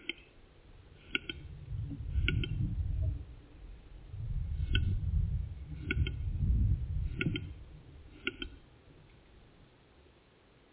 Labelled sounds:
Western Capercaillie (Tetrao urogallus)
- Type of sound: song